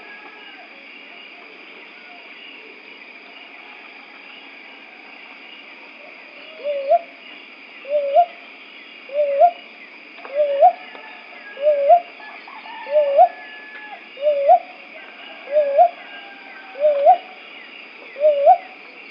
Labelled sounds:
Brown Hawk-Owl (Ninox scutulata)
- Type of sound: song